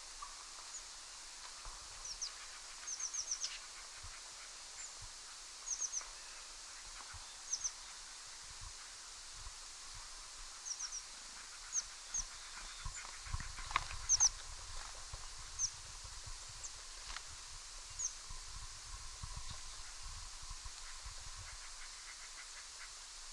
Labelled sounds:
Oak Titmouse (Baeolophus inornatus)
- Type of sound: call